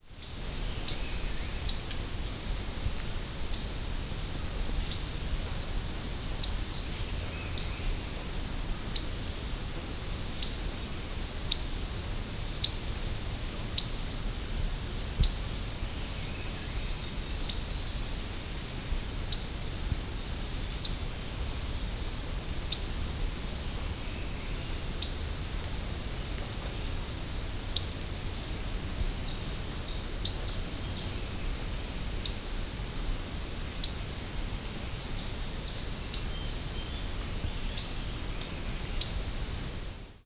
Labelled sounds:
Chestnut-headed Tesia (Cettia castaneocoronata)
- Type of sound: call
- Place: Doi Inthanon National Park, Km 34.5 Trail, Thailand
- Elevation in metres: 1600
- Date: 1991-03-21